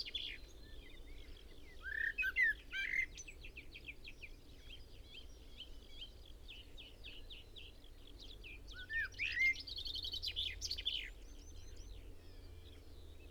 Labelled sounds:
Common Blackbird (Turdus merula)
- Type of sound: song